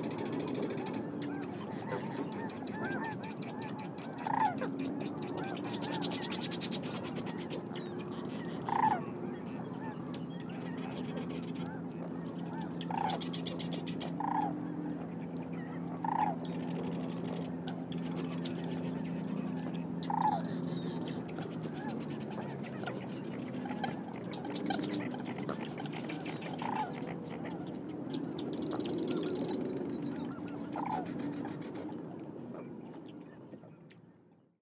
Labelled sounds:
Sandhill Crane (Antigone canadensis)